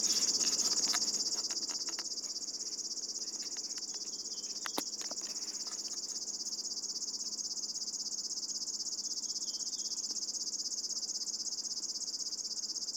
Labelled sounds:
River Warbler (Locustella fluviatilis)
- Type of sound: song
- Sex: male
- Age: adult
- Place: Starene, Horne, Starene, Stange Municipality, Innlandet, Norway
- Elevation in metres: 140
- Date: 2022-06-24 23:55